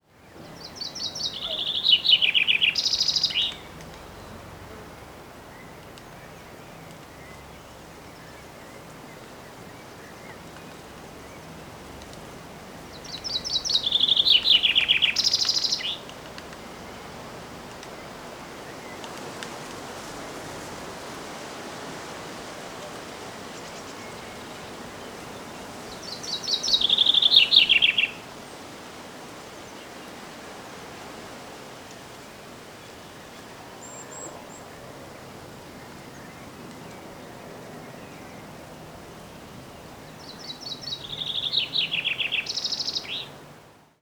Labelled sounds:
Common Chaffinch (Fringilla coelebs)
- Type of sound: song
- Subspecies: coelebs
- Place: Salazac, Gard, Languedoc-Roussillon Midi-Pyrénées, France
- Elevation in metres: 260
- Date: 2016-06-09 20:00